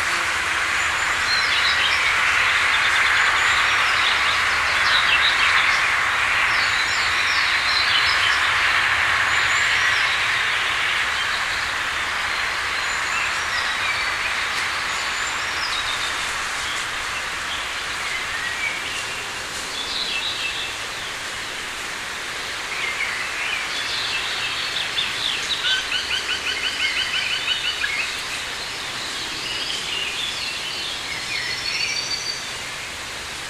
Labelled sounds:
Black Woodpecker (Dryocopus martius)
- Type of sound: song